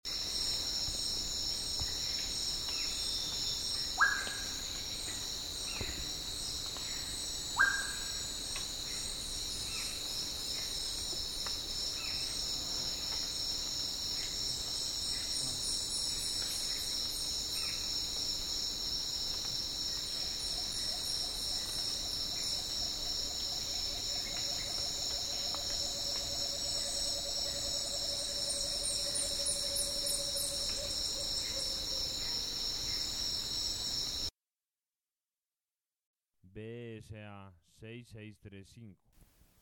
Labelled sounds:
Striated Antthrush (Chamaeza nobilis)